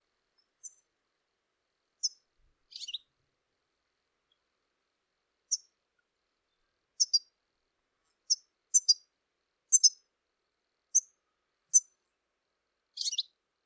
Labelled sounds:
European Goldfinch (Carduelis carduelis)
- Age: adult
- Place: Arrondissement de Saint-Étienne (near Marlhes), Loire, Auvergne-Rhône-Alpes, France
- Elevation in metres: 950
- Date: 2022-09-13 18:00
- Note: HandyRecorder H1n. Post-treatement on Audacity (filter 2000 Hz and noise reduction)